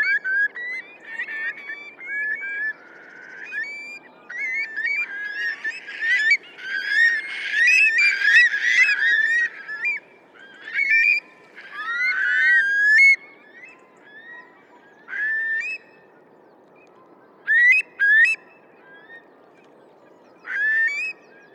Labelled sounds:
Eurasian Curlew (Numenius arquata)